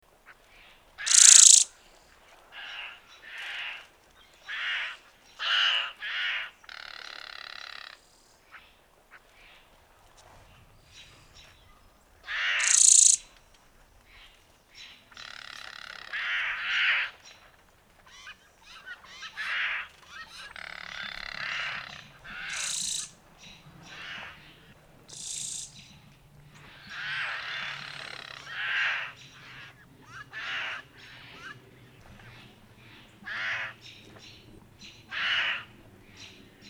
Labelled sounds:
Crescent-chested Warbler (Oreothlypis superciliosa)
- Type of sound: song
- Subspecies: mexicana
- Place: Cerro San Felipe, Oaxaca, Mexico
- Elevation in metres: 2900
- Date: 2015-03-17 07:30
- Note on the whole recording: natural vocalization; song from a male bird moving high in tall pine forest